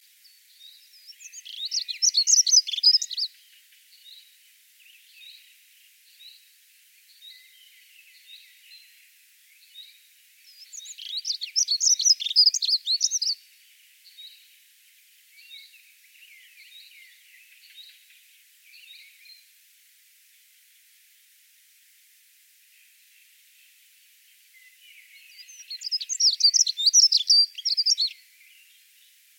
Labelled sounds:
Dunnock (Prunella modularis)
- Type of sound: song
- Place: Habkern, Interlaken, Bern, Switzerland
- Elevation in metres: 1600
- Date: 2015-05-18 09:00